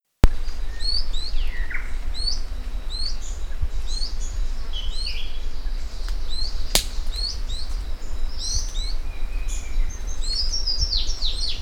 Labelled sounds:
Salvadori's Antwren (Myrmotherula minor)
- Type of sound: song
- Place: Bandeira, Minas Gerais, Brazil
- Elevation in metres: 400
- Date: 2016-09-24 10:00